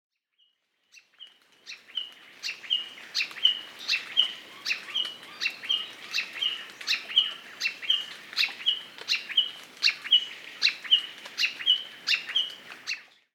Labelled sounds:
Mountain Mouse-warbler (Origma robusta)
- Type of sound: song
- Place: near Kumul Lodge, Enga province, Papua New Guinea
- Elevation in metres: 2400
- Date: 2012-07-24 09:00